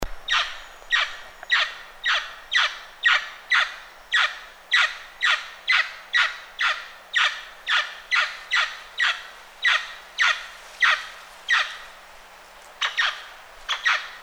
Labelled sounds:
Northern Mealy Amazon (Amazona guatemalae)
- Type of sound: call
- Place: Chan Chich lodge, Belize
- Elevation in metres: 140
- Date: 2019-03-05 18:00